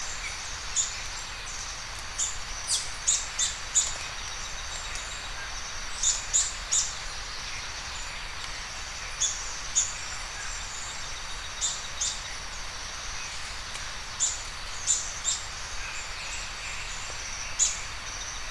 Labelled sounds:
Golden-crowned Warbler (Basileuterus culicivorus)
- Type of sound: call
- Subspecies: auricapilla
- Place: Boa Nova humid area, Bahia, Brazil
- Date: 2004-02-05 06:00
- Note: ID certainty 100%. (Archiv. tape 307 side B track 12 seq. A)